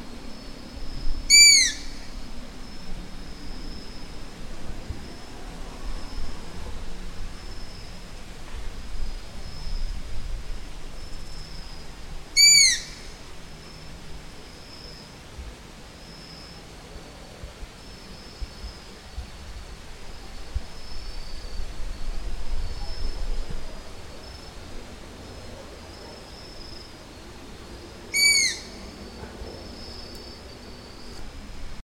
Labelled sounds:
Striped Owl (Asio clamator)
- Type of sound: call